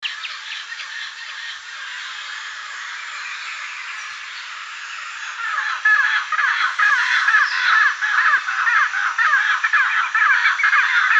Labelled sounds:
Red-throated Caracara (Ibycter americanus)
- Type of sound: call
- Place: Fredberg logging road, Sipaliwini, Suriname
- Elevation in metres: 90
- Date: 2019-07-27 09:24
- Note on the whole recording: Starting with more distant birds first